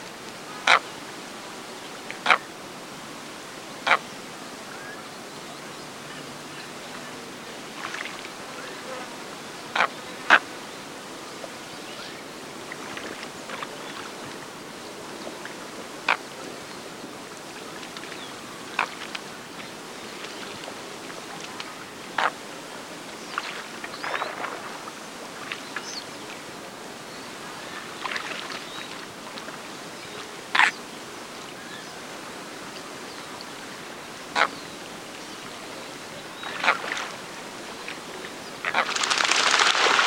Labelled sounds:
Andean Coot (Fulica ardesiaca)